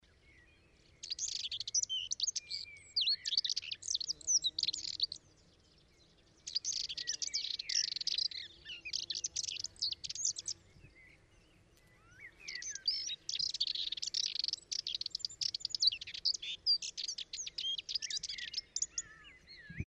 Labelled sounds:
Moltoni's Warbler (Curruca subalpina)
- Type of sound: song
- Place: Ne - Mezzanego, Genova, Italy
- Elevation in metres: 700
- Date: 2015-06-11 17:30